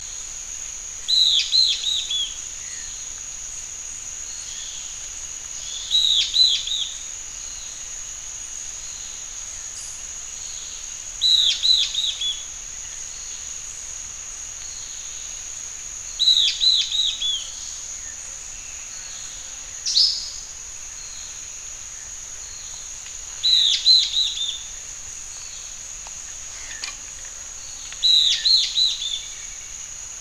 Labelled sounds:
Euler's Flycatcher (Lathrotriccus euleri)
- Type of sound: song
- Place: Rio Grande area, Bolivar, Venezuela
- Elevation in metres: 100
- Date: 2003-08-06 07:30
- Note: ID certainty 100%. (Archiv. tape 176 side B track 21 seq. A)